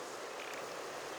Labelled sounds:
Ring Ouzel (Turdus torquatus)
- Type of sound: flight call
- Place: Île-de-Sein, Finistère, Bretagne, France
- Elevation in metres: 0
- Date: 2021-10-01 09:00